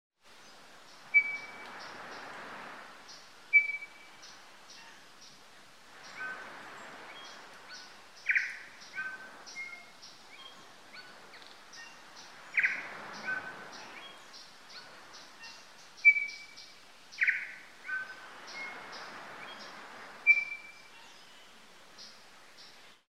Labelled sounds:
New Zealand Bellbird (Anthornis melanura)
- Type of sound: song
- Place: Ulva Island, New Zealand
- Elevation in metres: 50
- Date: 2018-07-03 17:00